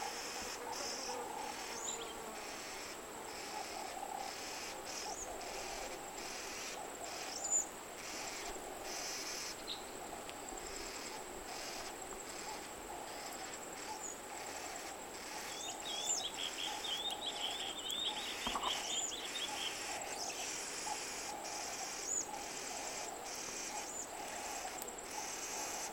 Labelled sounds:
White-breasted Cuckooshrike (Ceblepyris pectoralis)